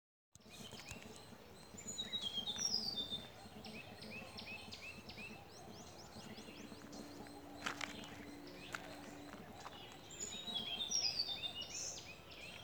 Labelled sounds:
Tickell's Blue Flycatcher (Cyornis tickelliae)
- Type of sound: song
- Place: Tirupati, Chittoor, Andhra Pradesh, India
- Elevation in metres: 160
- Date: 2019-02-15 10:00